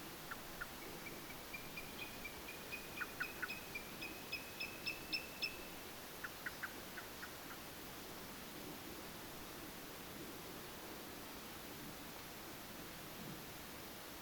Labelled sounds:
Booted Eagle (Hieraaetus pennatus)